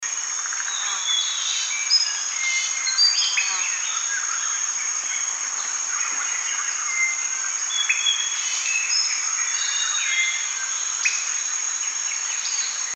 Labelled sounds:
Yellow-bellied Wattle-eye (Platysteira concreta)
- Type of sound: song
- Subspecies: graueri
- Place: Rondo Retreat garden and nearby trail system, Kakamega Forest, Kakamega County, Kenya
- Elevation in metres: 1600
- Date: 2018-11-22 11:25